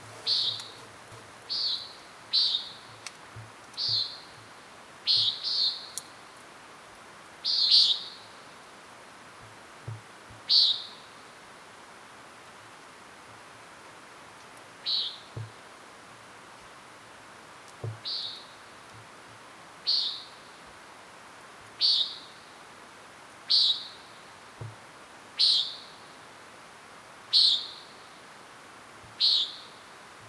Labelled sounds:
Common Nighthawk (Chordeiles minor)
- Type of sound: call
- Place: Near Sayres Lake, Canada
- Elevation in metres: 140
- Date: 2019-08-05 04:00
- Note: Processed with a high pass filter (6dB, 1000Hz) and noise reduction (level 5)